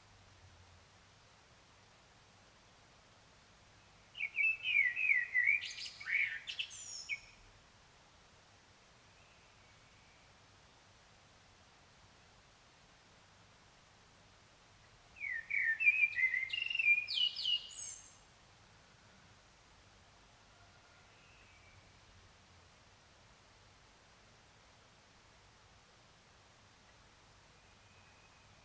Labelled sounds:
Common Blackbird (Turdus merula)
- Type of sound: song